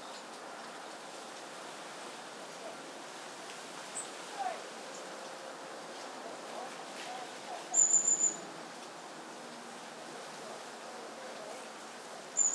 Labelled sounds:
Long-tailed Tit (Aegithalos caudatus)
- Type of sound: call